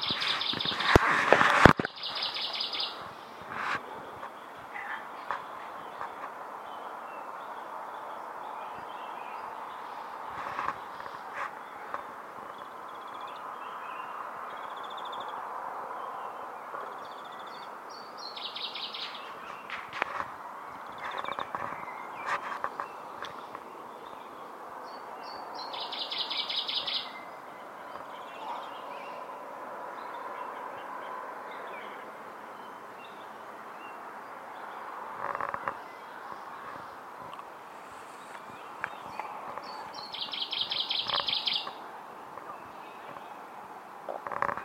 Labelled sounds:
Barratt's Warbler (Bradypterus barratti)
- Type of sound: call